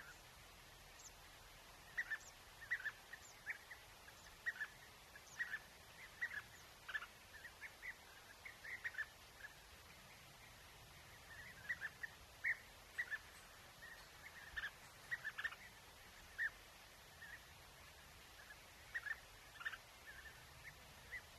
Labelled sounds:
European Bee-eater (Merops apiaster)